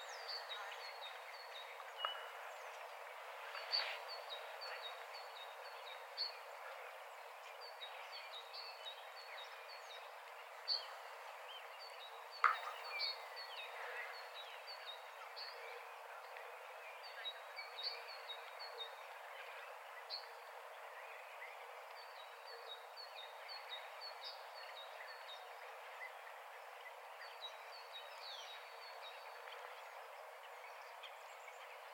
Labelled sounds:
Yellowhammer (Emberiza citrinella)
- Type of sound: call